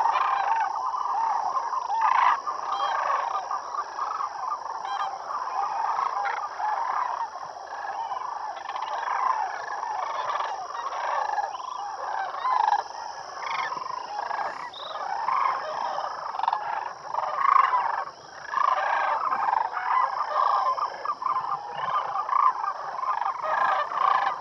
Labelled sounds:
Sandhill Crane (Antigone canadensis)
- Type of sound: call